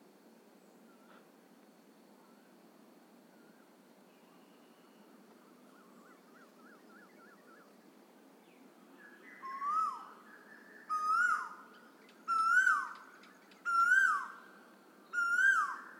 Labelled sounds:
Asian Koel (Eudynamys scolopaceus)
- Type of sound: song